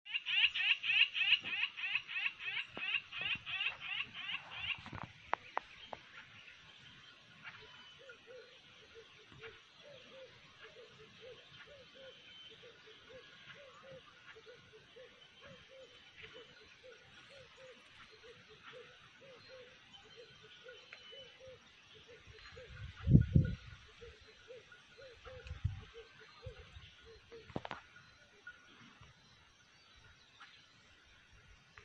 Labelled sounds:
Grey-olive Greenbul (Phyllastrephus cerviniventris)
- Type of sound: call, song
- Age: adult
- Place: Mandegee farm, oloitoktok, Kenya
- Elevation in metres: 1500
- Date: 2021-02-10 16:49
- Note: birds in riverine woodlands